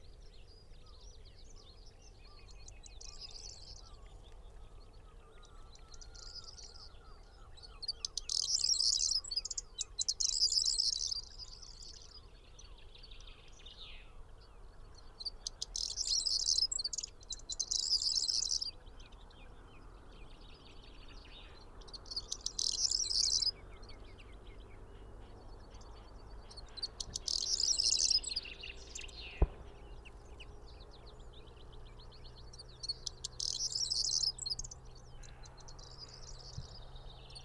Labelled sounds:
Corn Bunting (Emberiza calandra)
- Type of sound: song
- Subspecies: calandra
- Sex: male
- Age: adult
- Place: Ryedale District, (near Helperthorpe), North Yorkshire, England, United Kingdom
- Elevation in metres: 90
- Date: 2020-03-26 06:38
- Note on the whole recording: Corn bunting song ... parabolic with dpa 4060s on tripod to MixPre3 ... not filtered ... background noise